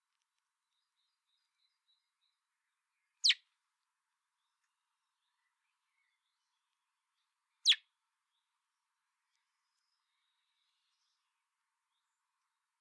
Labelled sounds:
Common Blackbird (Turdus merula)